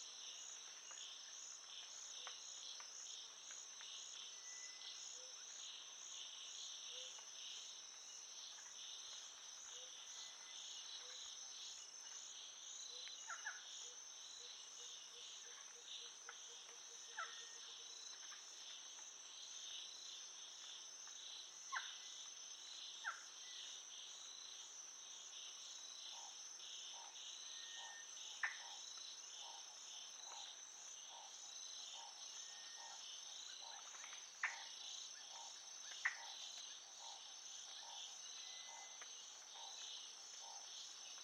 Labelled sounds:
Western Nicator (Nicator chloris)
- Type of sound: call